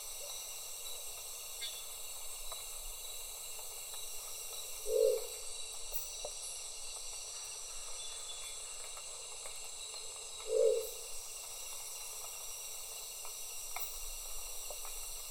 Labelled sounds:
Crested Owl (Lophostrix cristata)
- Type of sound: call